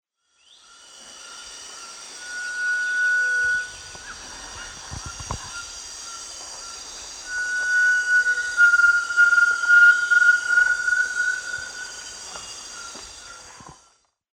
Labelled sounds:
Variegated Tinamou (Crypturellus variegatus)
- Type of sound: song
- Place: Orellana: Laguna Añangu ('Napo Wildlife Center'), s-bank Río Napo, Ecuador
- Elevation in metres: 230